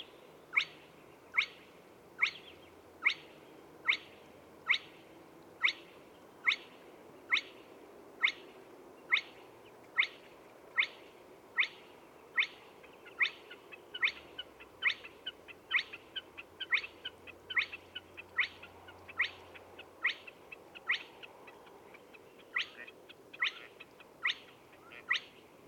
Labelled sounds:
Spotted Crake (Porzana porzana)
- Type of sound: song